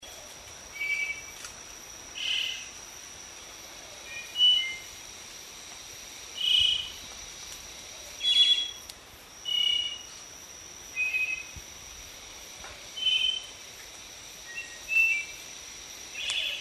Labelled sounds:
Speckled Nightingale-Thrush (Catharus maculatus)
- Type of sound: song
- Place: Sector Colibrí, Cordillera del Cóndor (Zamora Chinchipe), Ecuador
- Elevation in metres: 1400
- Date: 2012-11-07 11:30